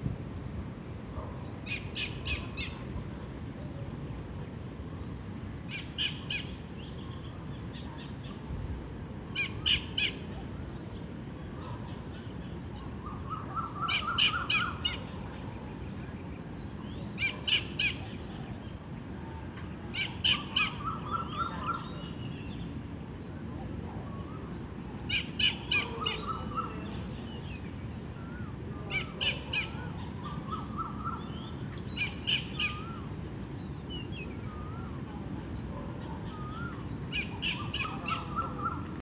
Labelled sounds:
Collared Kingfisher (Todiramphus chloris)
- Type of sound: call